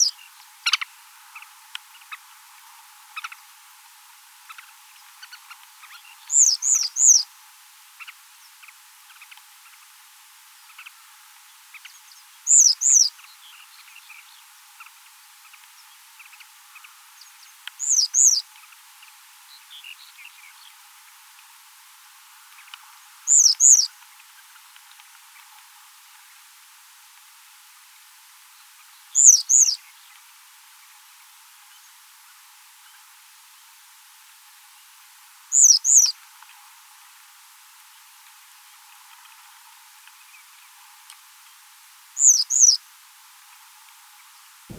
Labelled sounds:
Western Yellow Wagtail (Motacilla flava)
- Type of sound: song